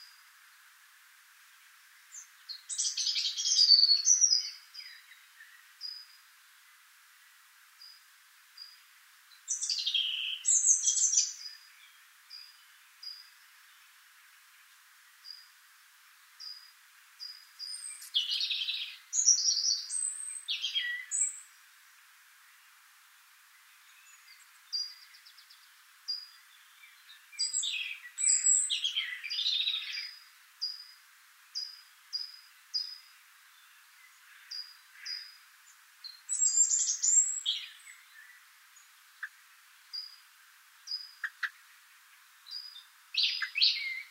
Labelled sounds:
European Robin (Erithacus rubecula)
- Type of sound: song